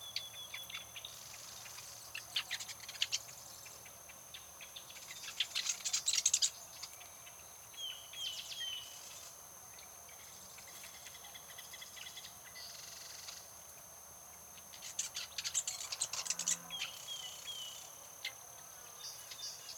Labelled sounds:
Marsh Wren (Cistothorus palustris)
- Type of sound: subsong